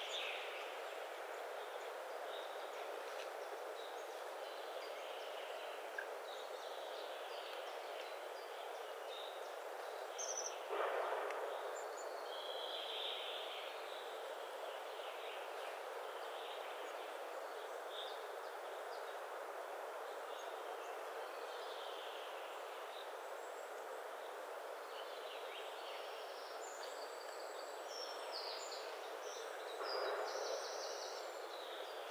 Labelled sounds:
European Crested Tit (Lophophanes cristatus)